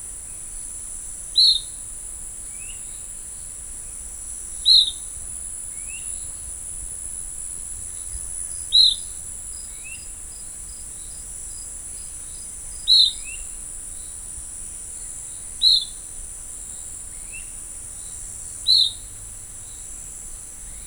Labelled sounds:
Tropical Pewee (Contopus cinereus)
- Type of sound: song